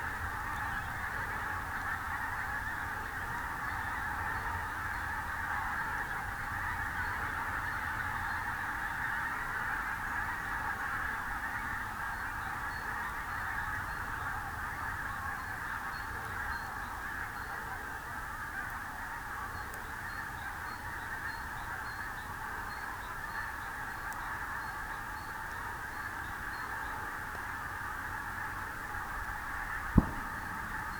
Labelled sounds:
Pink-footed Goose (Anser brachyrhynchus)